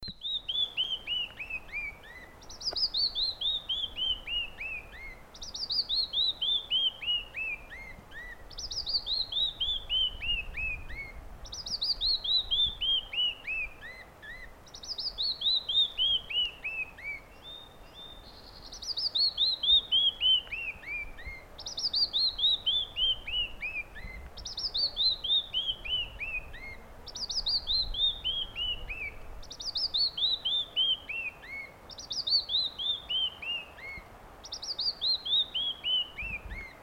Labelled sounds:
Canyon Wren (Catherpes mexicanus)
- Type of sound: call, song
- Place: Sluice Boxes SP, Cascade County, Montana, United States
- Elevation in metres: 1200
- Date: 2016-03-26 12:50